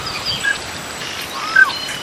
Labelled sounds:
Yellow-billed Pintail (Anas georgica)
- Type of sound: song
- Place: Mostardas, Rio Grande do Sul, Brazil
- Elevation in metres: 10
- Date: 2021-11-09 7:17